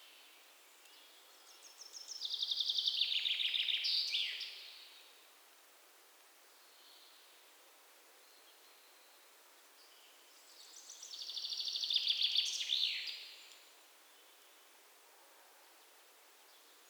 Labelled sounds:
Common Chaffinch (Fringilla coelebs)
- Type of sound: song